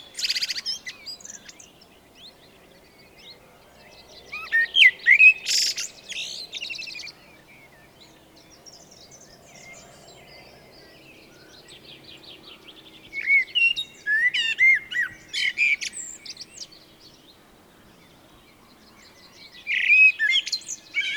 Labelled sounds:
Common Blackbird (Turdus merula)
- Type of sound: song